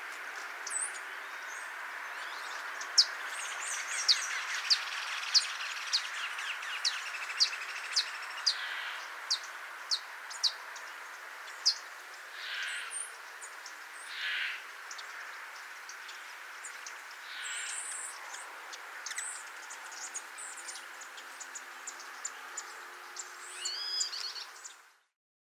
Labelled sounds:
Rufous-capped Brushfinch (Atlapetes pileatus)
- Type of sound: call